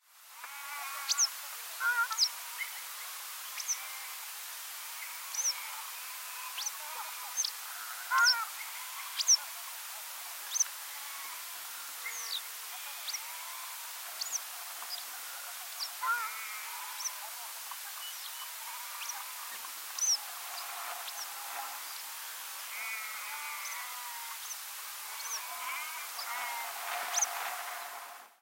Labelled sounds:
Western Yellow Wagtail (Motacilla flava)
- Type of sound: call, song
- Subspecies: zaissanensis
- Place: Kalawu Tekele, Altai mountains, Xinjiang province, China
- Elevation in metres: 1300
- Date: 2011-05-18 09:00